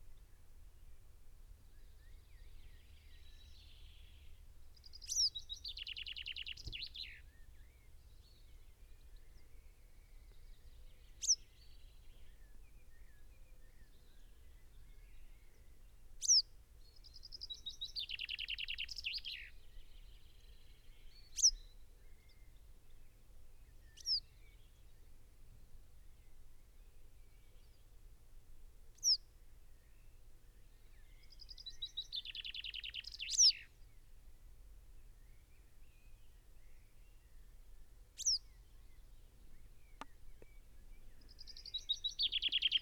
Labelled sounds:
Western Yellow Wagtail (Motacilla flava)
- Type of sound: call